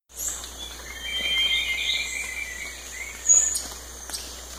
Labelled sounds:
Bright-rumped Attila (Attila spadiceus)
- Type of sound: call
- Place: Cristalino Jungle Lodge, MT, Brazil
- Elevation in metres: 260
- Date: 2017-11-03 07:00